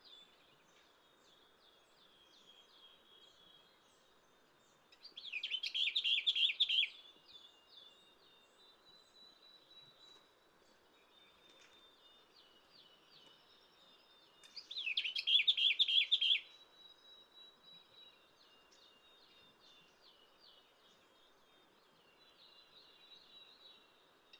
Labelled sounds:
Lesser Whitethroat (Curruca curruca)
- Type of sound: song